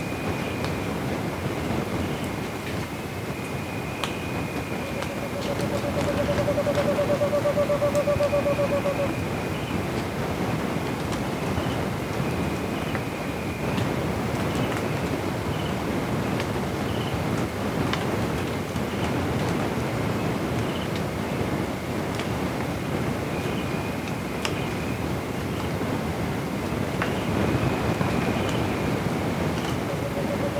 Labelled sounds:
Cinnamon Screech Owl (Megascops petersoni)
- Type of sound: song
- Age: adult
- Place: ECOAN Lodge, Abra Patricia, San Martin, Peru
- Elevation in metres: 2000
- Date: 2013-08-05 19:00